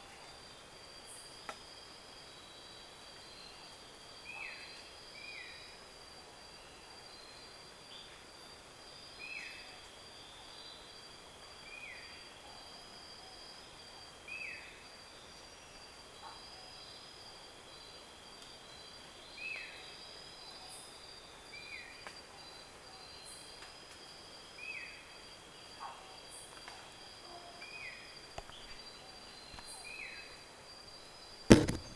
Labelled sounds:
Spotted Wood Kingfisher (Actenoides lindsayi)
- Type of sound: call